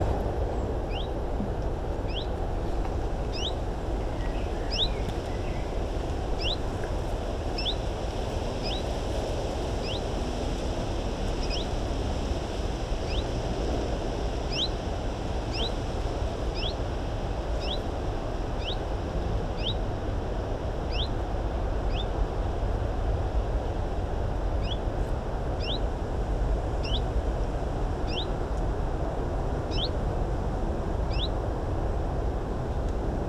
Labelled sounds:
Common Chiffchaff (Phylloscopus collybita)
- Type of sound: song
- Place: Arrondissement de l'Haÿ-les-Roses (near Thiais), Val-de-Marne, Île-de-France, France
- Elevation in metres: 60
- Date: 2023-07-30 20:00